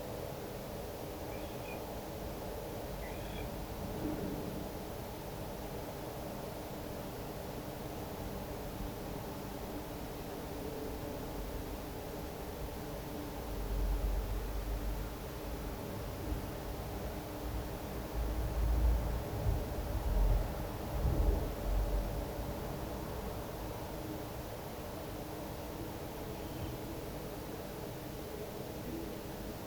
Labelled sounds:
Water Rail (Rallus aquaticus)
- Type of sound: nocturnal flight call
- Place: Great Britain (near Ashton-in-Makerfield), Greater Manchester, England, United Kingdom
- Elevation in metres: 50
- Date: 2021-04-20 00:38